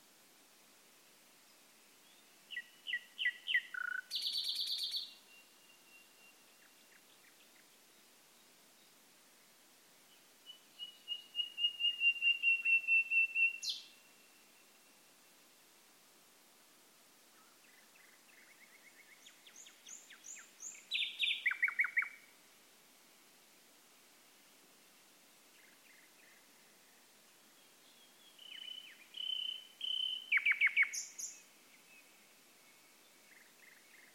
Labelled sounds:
Common Nightingale (Luscinia megarhynchos)
- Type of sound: song